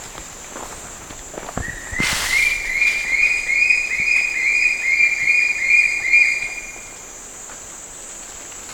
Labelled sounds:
Crested Eagle (Morphnus guianensis)
- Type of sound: call
- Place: Potaro-Siparuni, Guyana
- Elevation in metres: 80
- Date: 2012-11-02 10:30